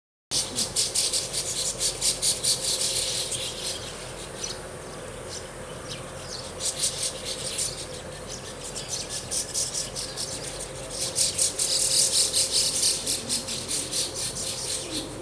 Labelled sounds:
White-shouldered Starling (Sturnia sinensis)
- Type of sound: call
- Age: adult
- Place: Fuli Township, Hualien County, Taiwan
- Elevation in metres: 220
- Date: 2023-03-21 13:30